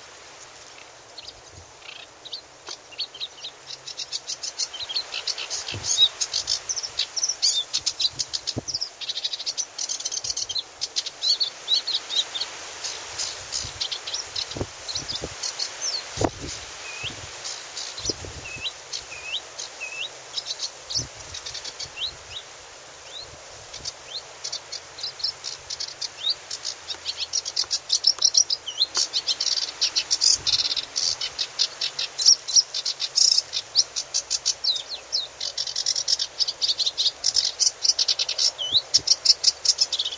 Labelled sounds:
Sedge Warbler (Acrocephalus schoenobaenus)
- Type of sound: song